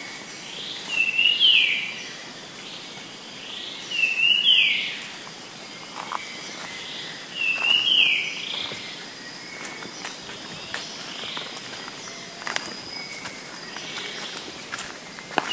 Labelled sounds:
Puff-throated Babbler (Pellorneum ruficeps)
- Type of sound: song